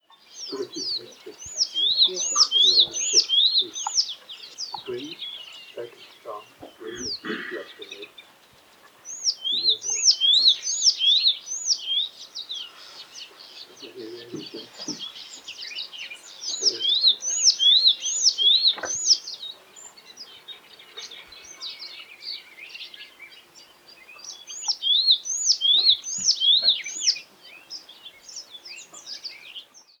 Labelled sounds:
Golden-breasted Bunting (Emberiza flaviventris)
- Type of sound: call
- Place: Emangusi, North Uthungulu, KwaZulu-Natal, South Africa
- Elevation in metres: 70
- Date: 2018-09-27 12:36
- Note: Bird calling from treetop at the hide, voices in background. Amplification Peak -3.0dB, Noise Reduction 12dB, High Pass Filter 300hz 12dB